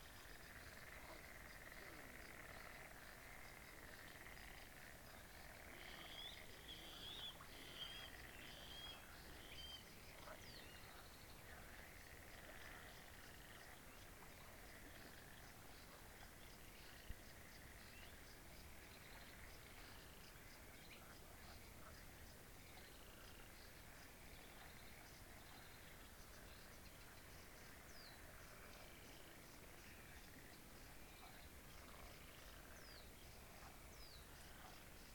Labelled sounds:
Baillon's Crake (Zapornia pusilla)
- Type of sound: song